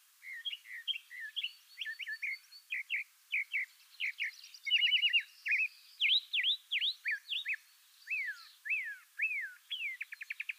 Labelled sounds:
Northern Mockingbird (Mimus polyglottos)
- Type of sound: song